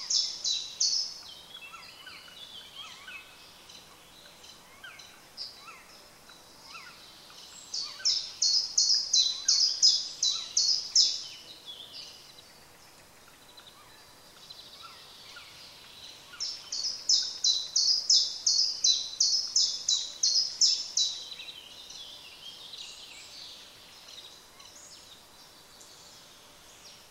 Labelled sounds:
Black Woodpecker (Dryocopus martius)